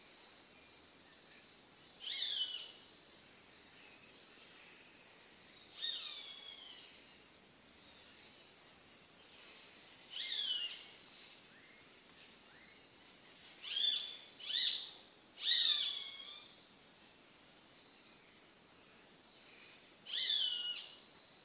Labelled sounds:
Roadside Hawk (Rupornis magnirostris)
- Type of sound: call